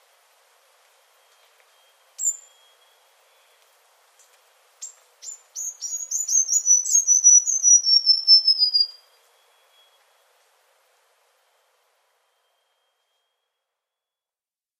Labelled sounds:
White-rimmed Warbler (Myiothlypis leucoblephara)
- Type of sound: call, song
- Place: Pico da Caledônia, Nova Friburgo, RJ, Brazil
- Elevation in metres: 1800
- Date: 2015-10-01 12:30